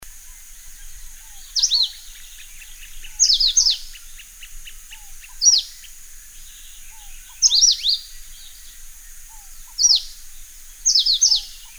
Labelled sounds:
Coal-crested Finch (Charitospiza eucosma)
- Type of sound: canto
- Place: Área 7 - Consultoria Terracal, Guadalupe-PI, Piauí, Brazil
- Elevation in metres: 135
- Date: 2015-03-22 07:55
- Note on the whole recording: remarks:Macho; perch-height:8m; habitat:Cerrado/Caatinga; recorder:Sony PCM-M10; microphone:Sennheiser ME-066; volume setting:6.; weather:Nublado